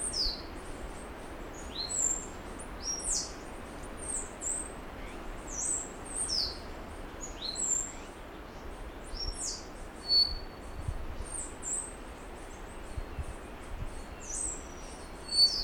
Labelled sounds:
Grey-browed Brushfinch (Arremon assimilis)